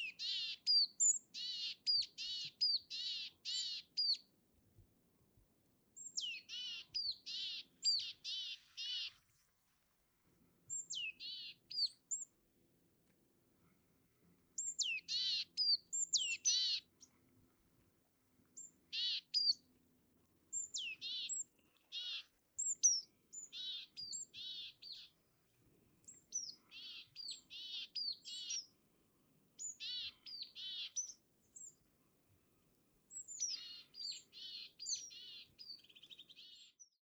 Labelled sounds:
Willow Tit (Poecile montanus)
- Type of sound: call